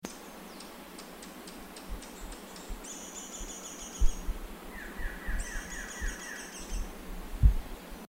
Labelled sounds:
White-throated Hummingbird (Leucochloris albicollis)
- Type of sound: song
- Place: Monte Alegre, Telêmaco Borba, Paraná, Brazil
- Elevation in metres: 850
- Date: 2011-07-25 07:00
- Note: FNJV 29610 - Casa da Floresta